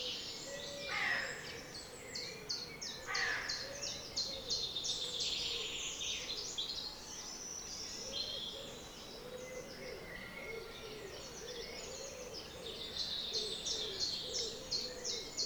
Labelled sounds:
Stock Dove (Columba oenas)
- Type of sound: song